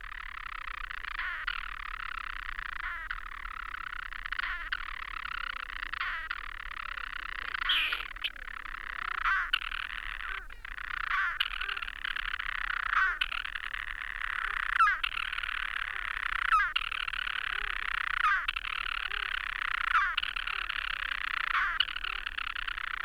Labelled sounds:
European Storm Petrel (Hydrobates pelagicus)
- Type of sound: song